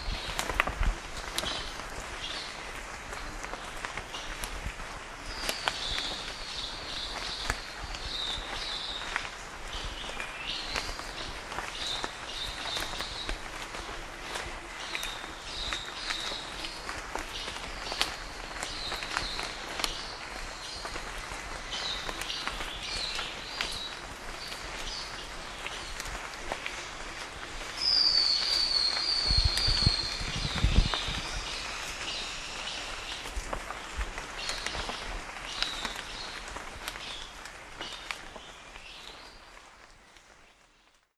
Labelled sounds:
Long-tailed Broadbill (Psarisomus dalhousiae)